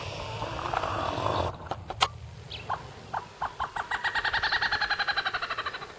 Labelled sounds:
Malabar Grey Hornbill (Ocyceros griseus)
- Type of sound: call
- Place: Murbad, Thane, Maharashtra, India
- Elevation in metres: 70
- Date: 2011-12-20 07:00